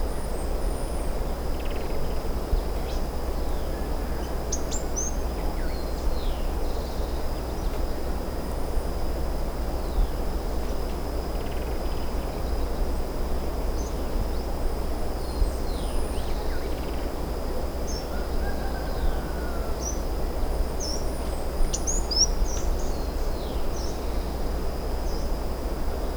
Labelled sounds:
White-winged Tanager (Piranga leucoptera)
- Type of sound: song
- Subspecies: ardens
- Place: Distrito Metropolitano de Quito, Pichincha, Parroquia Nanegalito, Nueva Granada, Hacienda Los Yumbos, Ecuador
- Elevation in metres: 1600
- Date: 2024-01-06 07:49